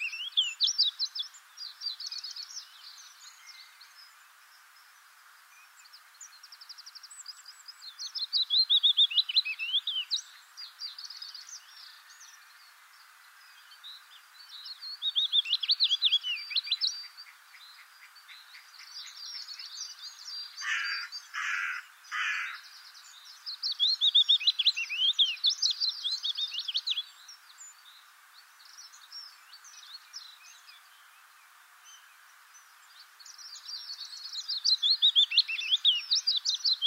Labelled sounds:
Willow Warbler (Phylloscopus trochilus)
- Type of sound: song